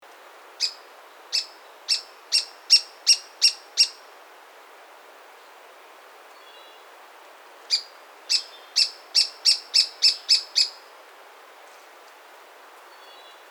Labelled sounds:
Uniform Treehunter (Thripadectes ignobilis)
- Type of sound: song
- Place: Reserva Natural Cerro El Ingles, Valle del Cauca, Colombia
- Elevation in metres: 1900
- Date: 2008-07-30 06:50